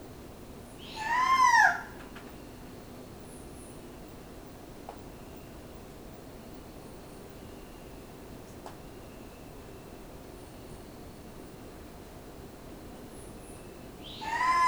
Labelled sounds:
Black-banded Owl (Strix huhula)
- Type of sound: call
- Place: Cabañas San Isidro, Cosanga, Quijos, Napo, Ecuador
- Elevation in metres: 2100
- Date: 2023-02-20 22:40
- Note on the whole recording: Not modified. At San Isidro Lodge, from the restaurant verandah